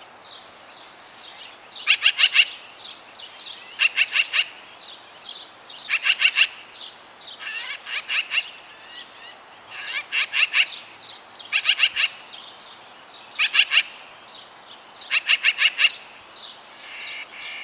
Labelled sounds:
Black-billed Magpie (Pica hudsonia)